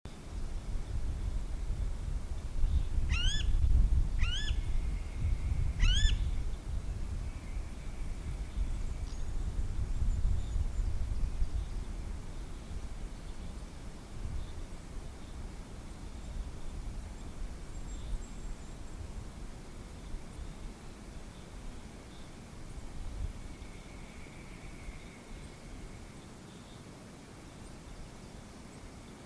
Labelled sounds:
Crimson-mantled Woodpecker (Colaptes rivolii)